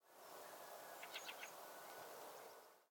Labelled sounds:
Fieldfare (Turdus pilaris)
- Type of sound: call
- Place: Pensalvos e Parada de Monteiros (near Pensalves), Vila Pouca de Aguiar, Vila Real, Portugal
- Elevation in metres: 750
- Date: 2021-11-24 10:00